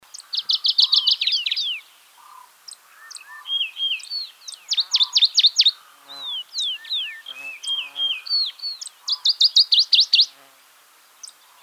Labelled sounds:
Dusky Warbler (Phylloscopus fuscatus)
- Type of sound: song
- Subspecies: fuscatus
- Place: Mungunmorit, Töv (not exact location), Mongolia
- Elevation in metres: 1600
- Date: 2018-06-08 11:04